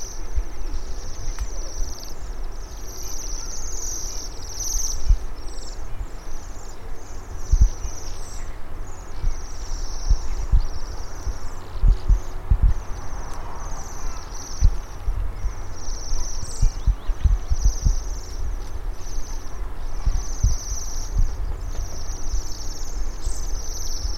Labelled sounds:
Bohemian Waxwing (Bombycilla garrulus)